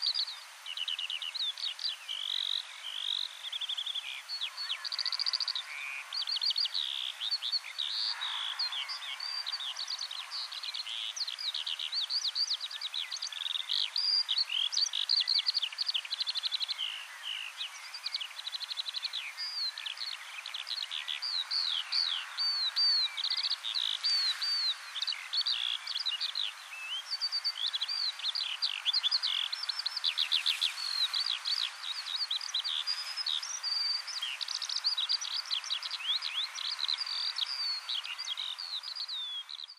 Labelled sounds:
Eurasian Skylark (Alauda arvensis)
- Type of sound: song